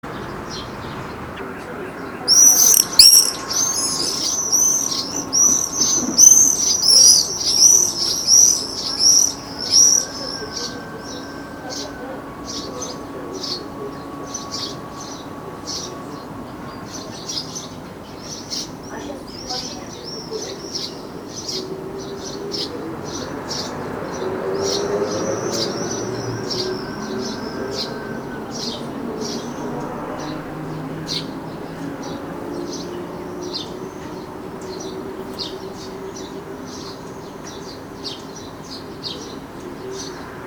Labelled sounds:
Common Swift (Apus apus)
- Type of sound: call
- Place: Cheboksary, gorod Cheboksary, Chuvashia Republic, Russian Federation
- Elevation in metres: 150
- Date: 2015-06-04 07:00